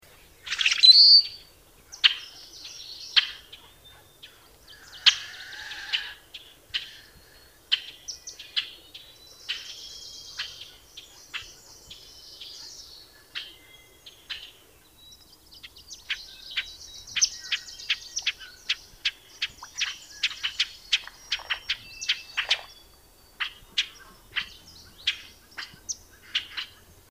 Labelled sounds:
Rusty Blackbird (Euphagus carolinus)
- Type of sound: call, song
- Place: South Bay Bog, Coos Co., New Hampshire, United States
- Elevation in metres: 500
- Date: 2010-06-09 06:30
- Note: one song and a bunch of 'chek' calls; this was the only song I heard in over an hour of observing a breeding flock of 8 birds